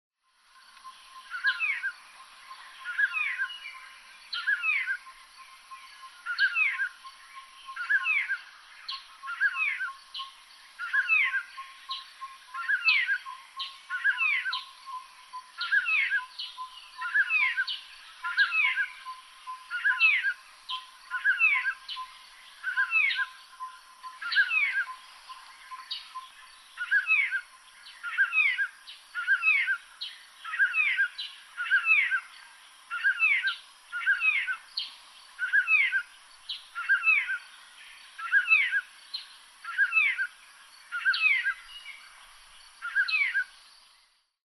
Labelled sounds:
Slender-billed Greenbul (Stelgidillas gracilirostris)
- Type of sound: call
- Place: Buhoma, Bwindi Impenetrable Forest, Uganda
- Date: 2022-06-25 12:00